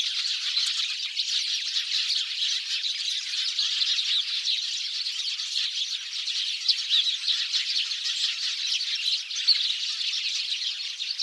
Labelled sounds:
Eurasian Tree Sparrow (Passer montanus)
- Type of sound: song